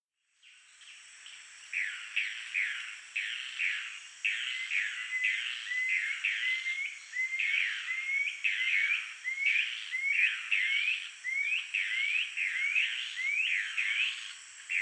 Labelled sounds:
Grey Antwren (Myrmotherula menetriesii)
- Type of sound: song
- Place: Pantiacolla Lodge, Madre de Dios, Peru
- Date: 2009-07-28 15:00
- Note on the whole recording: ID certainty 100%. (Archiv. tape 546 side A track 19 seq. A)